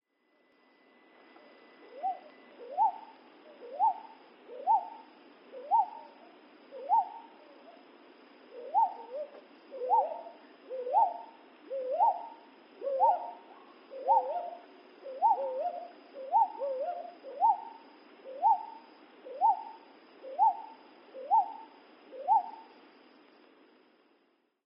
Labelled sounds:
Brown Hawk-Owl (Ninox scutulata)
- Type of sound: dawn song, duet
- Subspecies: borneensis
- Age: adult
- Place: Tuaran District (near Tuaran), Bahagian Pantai Barat, Sabah, Malaysia
- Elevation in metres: 10
- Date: 2023-10-30 04:30